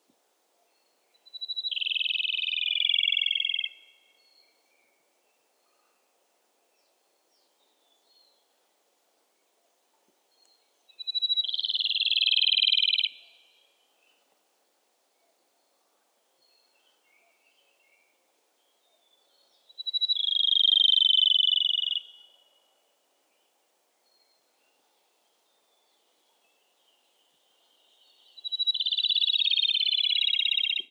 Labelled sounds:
Rufous-tailed Robin (Larvivora sibilans)
- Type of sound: song
- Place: Mirnoye, Turukhansky District, Krasnoyarsk Krai, Russian Federation
- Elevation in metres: 20
- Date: 2017-06-01 05:30